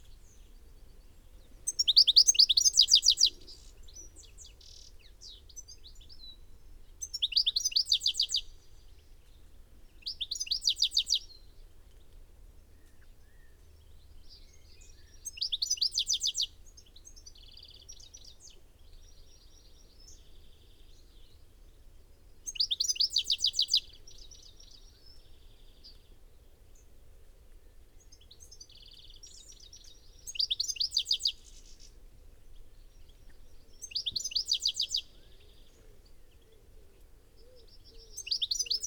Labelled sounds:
European Goldfinch (Carduelis carduelis)
- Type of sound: song
- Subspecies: carduelis
- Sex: male
- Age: adult
- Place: Ryedale District (near Helperthorpe), North Yorkshire, England, United Kingdom
- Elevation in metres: 80
- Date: 2020-07-10 08:45